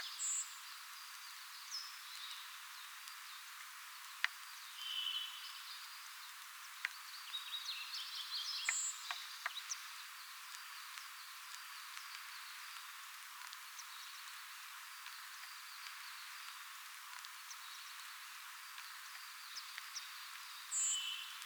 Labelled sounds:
Eyebrowed Thrush (Turdus obscurus)
- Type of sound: call
- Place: Baikal Ringing Station, Tankhoy, Irkutsk, Russian Federation
- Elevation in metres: 440
- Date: 2018-05-24 06:21